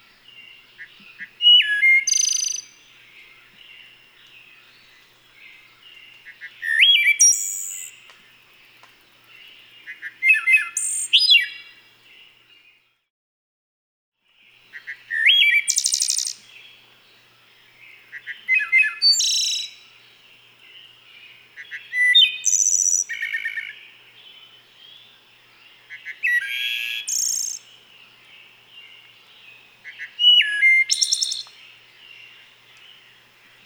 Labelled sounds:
Wood Thrush (Hylocichla mustelina)
- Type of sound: dawn song